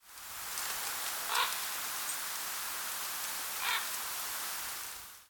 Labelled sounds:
Northern Raven (Corvus corax)
- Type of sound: call
- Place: Gmina Latowicz (near Budy Wielgoleskie), Powiat miński, Mazowieckie, Poland
- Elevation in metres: 160
- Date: 2020-12-25 15:30